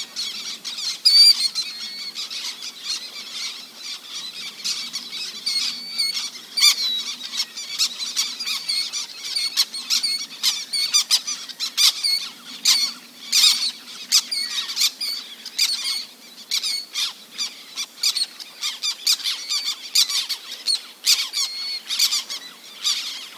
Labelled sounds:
Black Tern (Chlidonias niger)
- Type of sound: call